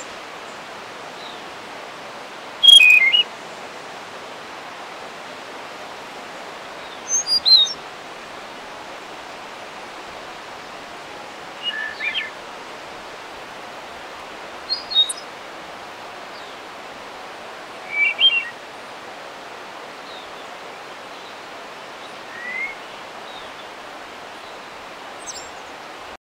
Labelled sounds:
Ruddy-capped Nightingale-Thrush (Catharus frantzii)
- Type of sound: song